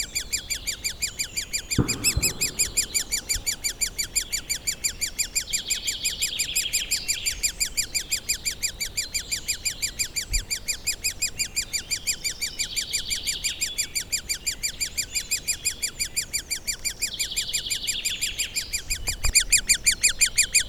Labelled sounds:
Great Spotted Woodpecker (Dendrocopos major)
- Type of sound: begging call